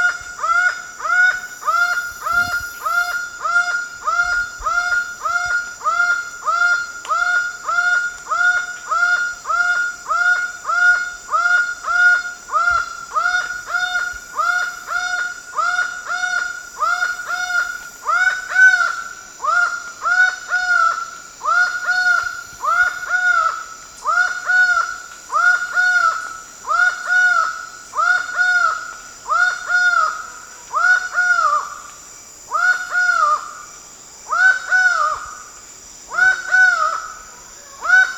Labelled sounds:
Laughing Falcon (Herpetotheres cachinnans)
- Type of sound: song?